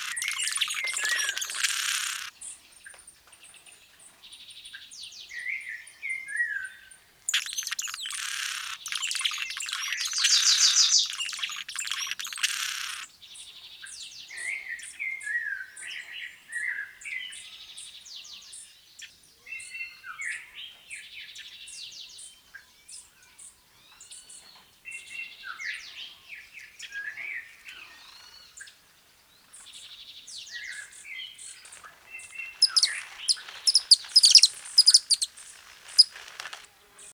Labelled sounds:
Blue-throated Mountaingem (Lampornis clemenciae)